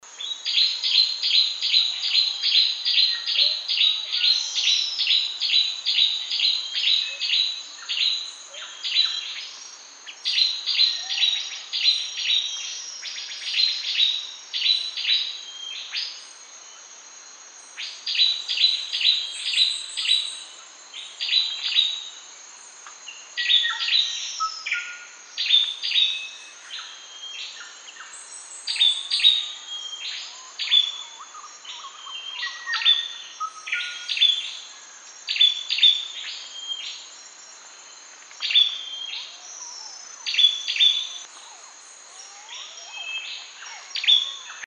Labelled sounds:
Ashy Tailorbird (Orthotomus ruficeps)
- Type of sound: song
- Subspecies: concinnus
- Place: North Siberut, Kepulauan Mentawai, West Sumatra, Indonesia
- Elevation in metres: 50
- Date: 2019-08-24 06:52